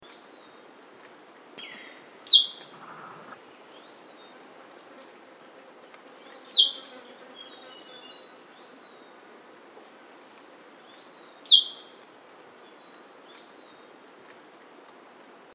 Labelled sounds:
Lesser Melampitta (Melampitta lugubris)
- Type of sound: call
- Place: Papua Barat, nr top of Baliem Valley, Lake Habbema trek, Indonesia
- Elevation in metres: 3300
- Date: 2013-07-22 08:28
- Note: Different individual to XC167177, XC167179, XC167181